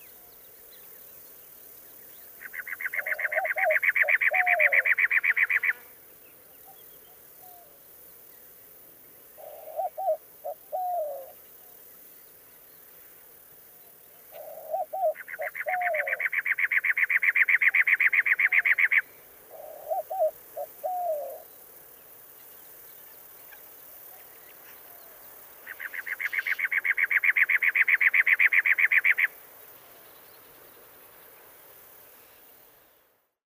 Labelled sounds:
Cactus Wren (Campylorhynchus brunneicapillus)
- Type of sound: song